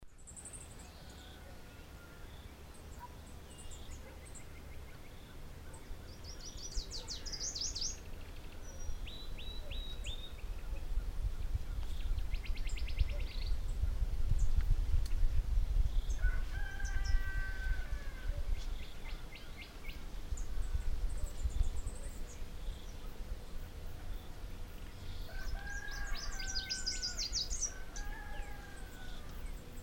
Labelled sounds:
Chestnut-capped Warbler (Basileuterus delattrii)
- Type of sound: call, song
- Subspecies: delattrii
- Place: Cerro Masicarán, San Antonio de Oriente, Francisco Morazan, Honduras
- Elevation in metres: 850
- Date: 2014-07-20 06:00
- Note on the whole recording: In the background, the Camptostoma imberbe sings at 0:46